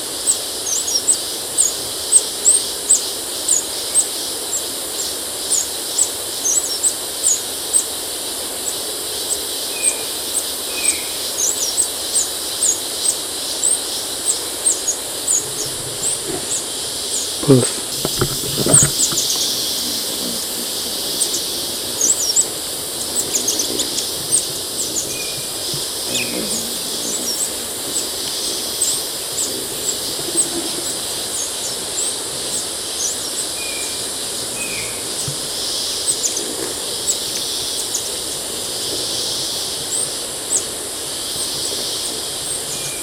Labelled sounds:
Stripe-throated Hermit (Phaethornis striigularis)
- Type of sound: song